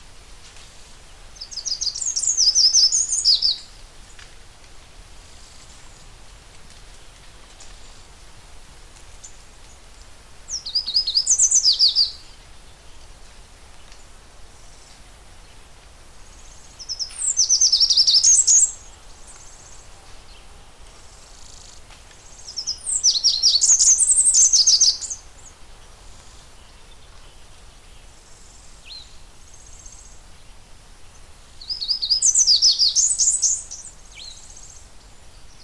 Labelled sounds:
Red Warbler (Cardellina rubra)
- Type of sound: song
- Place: Cerro San Felipe (La Cumbre), Oaxaca 2600 -, Mexico
- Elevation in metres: 2800
- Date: 2001-03-11 10:30